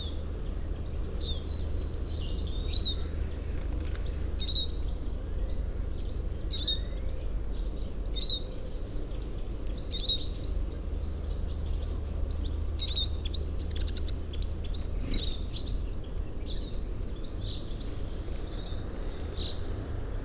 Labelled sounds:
Eurasian Siskin (Spinus spinus)
- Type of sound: call
- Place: Ireland (near Cobh), Cork, County Cork, Ireland
- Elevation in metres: 30
- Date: 2021-02-07 9:00